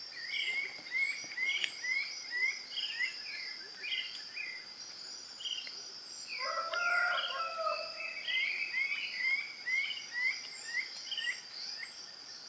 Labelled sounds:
Planalto Woodcreeper (Dendrocolaptes platyrostris)
- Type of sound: song
- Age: adult
- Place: Porto Franco, Maranhão Ecopousada Brasil, Brazil
- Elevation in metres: 280
- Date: 2022-12-07 5:21
- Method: in the hand